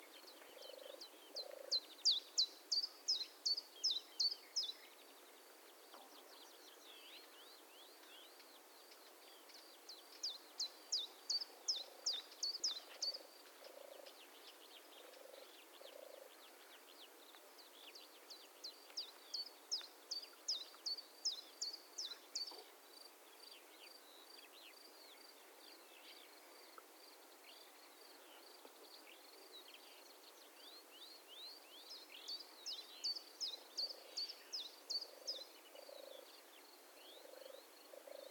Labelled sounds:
European Turtle Dove (Streptopelia turtur)
- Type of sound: song
- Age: adult
- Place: Ger, Pyrénées-Atlantiques, Aquitaine, France
- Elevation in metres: 420
- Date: 2021-05-09 09:00